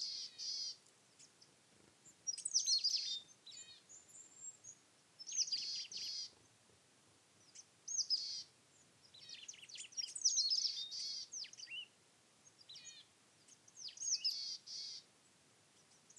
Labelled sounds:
Boreal Chickadee (Poecile hudsonicus)
- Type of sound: call